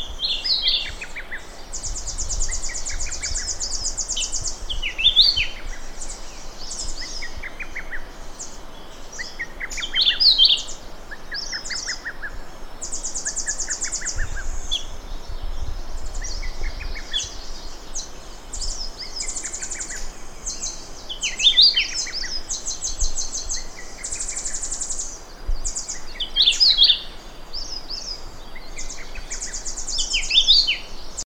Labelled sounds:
Bianchi's Warbler (Phylloscopus valentini)